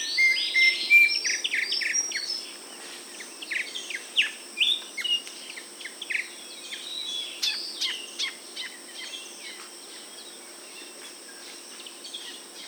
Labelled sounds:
Cinnamon-tailed Fantail (Rhipidura fuscorufa)